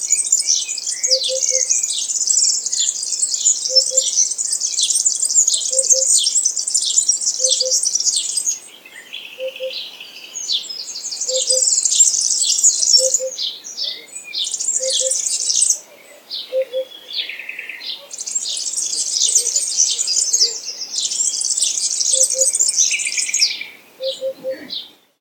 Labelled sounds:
European Serin (Serinus serinus)
- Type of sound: song